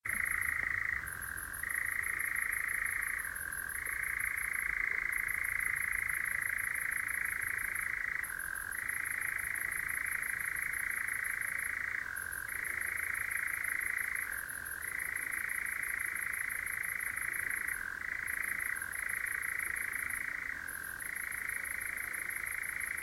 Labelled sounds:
European Nightjar (Caprimulgus europaeus)
- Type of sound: song
- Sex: male
- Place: Quinçay, Vienne, Poitou-Charentes, France
- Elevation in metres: 140
- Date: 2011-07-07 22:00